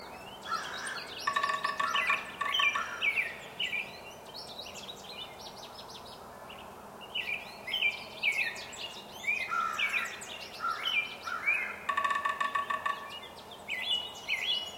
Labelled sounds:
Yellow-bellied Sapsucker (Sphyrapicus varius)
- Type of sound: drumming
- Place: Peterborough, Peterborough County, Ontario, Canada
- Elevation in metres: 220
- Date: 2015-05-04 18:00
- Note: Two woddpeckers drumming in aspen thicket